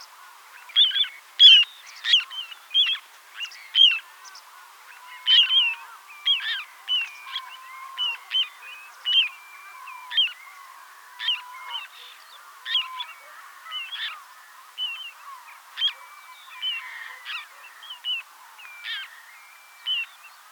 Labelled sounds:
Little Ringed Plover (Charadrius dubius)
- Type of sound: flight call
- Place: Italy Orbetello lagoon, Orbetello, Italy
- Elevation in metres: 0
- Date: 2010-03-15 18:00